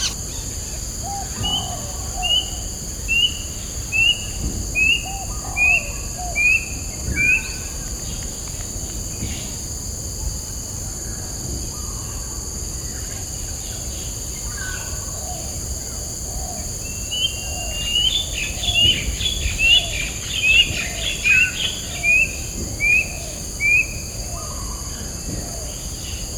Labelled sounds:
Rusty-breasted Cuckoo (Cacomantis sepulcralis)
- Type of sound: song
- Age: adult
- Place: Kranji Marshes, Singapore
- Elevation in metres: 10
- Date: 2021-05-13 08:30